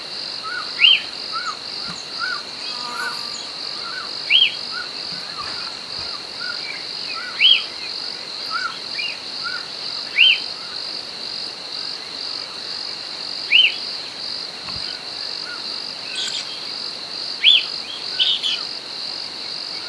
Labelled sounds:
Lesser Elaenia (Elaenia chiriquensis)
- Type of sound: song
- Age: adult
- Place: Santa Rita do Novo Destino, Goiás, Chácara Jayrson, Brazil
- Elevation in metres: 500
- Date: 2020-11-06 5:44